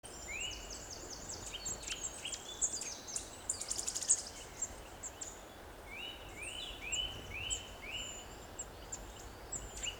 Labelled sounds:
Wood Warbler (Phylloscopus sibilatrix)
- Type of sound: song
- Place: Lerik, Ardabil Province, Azerbaijan
- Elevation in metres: 1100
- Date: 2019-04-05 18:00
- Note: It is possible hybrid origin: Phylloscopus sibilatrix x bonelli